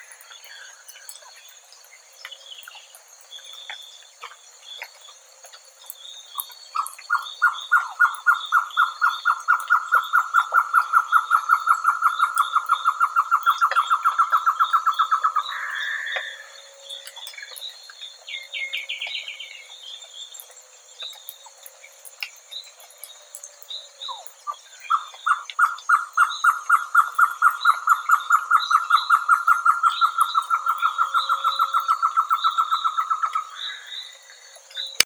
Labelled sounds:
Great Antshrike (Taraba major)